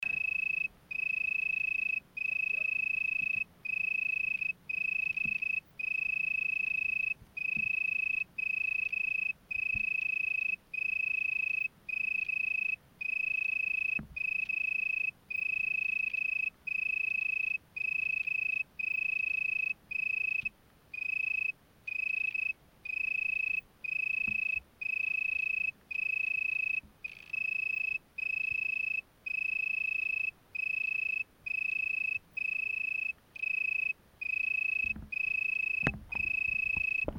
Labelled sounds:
Tree Cricket (Oecanthus pellucens)
- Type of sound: courtship song
- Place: Gmina Krobia (near Potarzyca), Powiat gostyński, Wielkopolskie, Poland
- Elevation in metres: 120
- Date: 2023-09-09 22:00
- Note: The exact location is hidden by the author. Individual vocalised from edge of the corn field